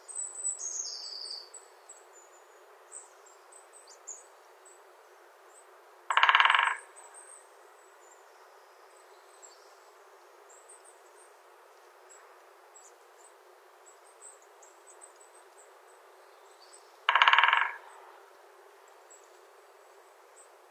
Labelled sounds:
Great Spotted Woodpecker (Dendrocopos major)
- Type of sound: drumming